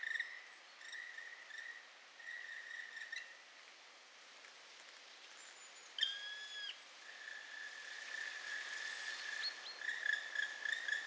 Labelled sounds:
Black Woodpecker (Dryocopus martius)